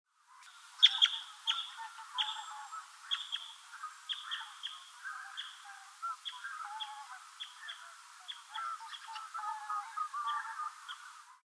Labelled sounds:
Parrot Crossbill (Loxia pytyopsittacus)
- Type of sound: flight call
- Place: Saunja, Noarootsi Parish, Lääne maakond, Estonia
- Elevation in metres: 0
- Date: 2017-03-29 10:08
- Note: Flying overhead. Recorded from webcam White-tailed eagle (Merikotkas), Saunja bay, Lääne County, Estonia